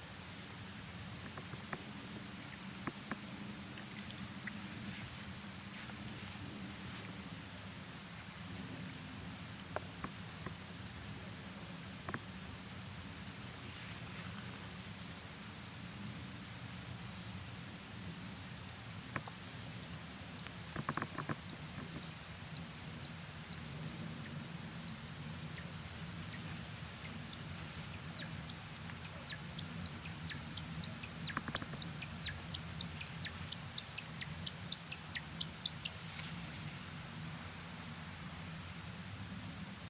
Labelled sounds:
American Woodcock (Scolopax minor)